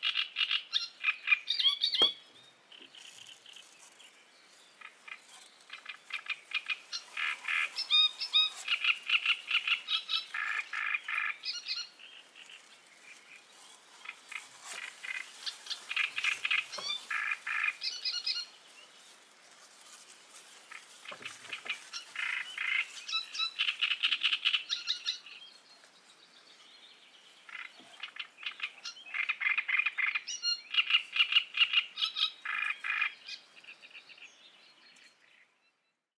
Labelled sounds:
Great Reed Warbler (Acrocephalus arundinaceus)
- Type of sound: song